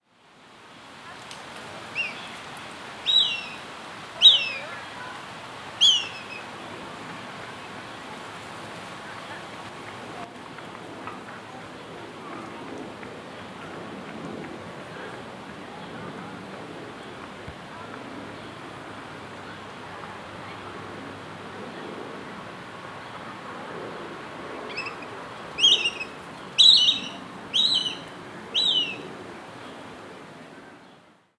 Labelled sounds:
Cooper's Hawk (Accipiter cooperii)
- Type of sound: call
- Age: juvenile
- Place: Powderhorn Park, Minneapolis, Hennepin, Minnesota, United States
- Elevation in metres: 250
- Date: 2011-07-12 12:40
- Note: Juvenile bird calling from tree in urban park. Calling in flight at end of recording. Some voices audible in background